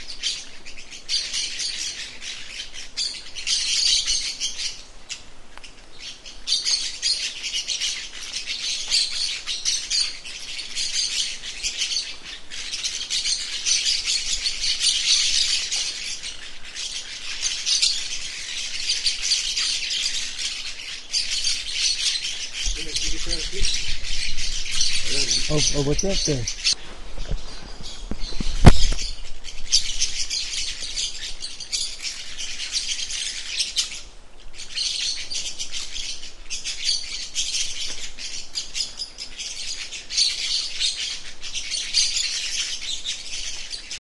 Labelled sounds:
Golden-winged Parakeet (Brotogeris chrysoptera)
- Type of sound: call